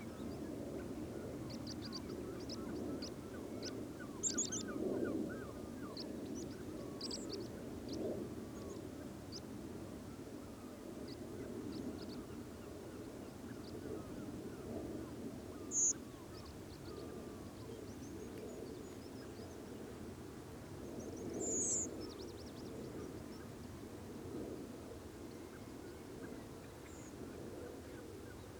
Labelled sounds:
Meadow Pipit (Anthus pratensis)
- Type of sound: flight call
- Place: Armorique Natural Regional Park (near Ouessant), Finistère, Bretagne, France
- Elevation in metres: 30
- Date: 2018-10-30 09:00